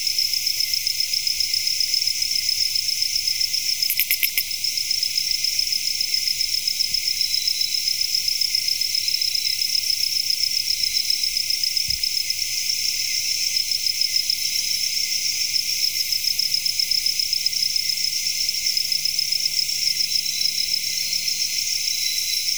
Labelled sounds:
Pacific Ducetia (Ducetia japonica)
- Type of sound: calling song